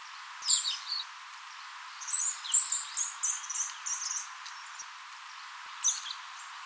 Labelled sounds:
Eurasian Nuthatch (Sitta europaea)
- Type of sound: call
- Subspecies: asiatica
- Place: Baikal Ringing Station, Tankhoy, Irkutsk, Russian Federation
- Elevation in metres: 440
- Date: 2018-06-06 13:51